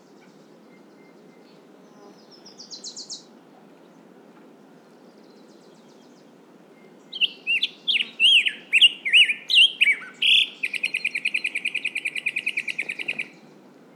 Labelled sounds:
Black-headed Grosbeak (Pheucticus melanocephalus)
- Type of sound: song